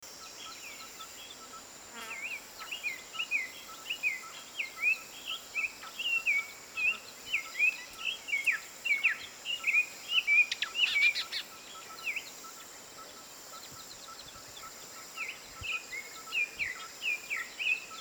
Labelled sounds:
African Thrush (Turdus pelios)
- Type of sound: song
- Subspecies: centralis
- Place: Ruma National Park, Kenya
- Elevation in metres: 1200
- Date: 2020-03-06 11:30